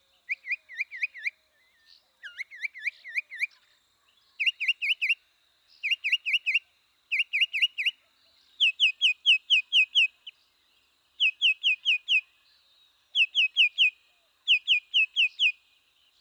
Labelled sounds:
Northern Mockingbird (Mimus polyglottos)